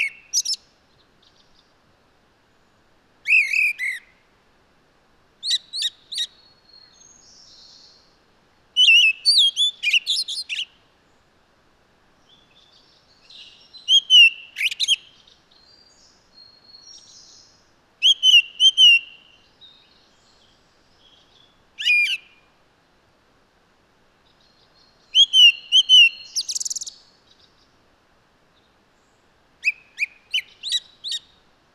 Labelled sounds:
Grey-winged Blackbird (Turdus boulboul)
- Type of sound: song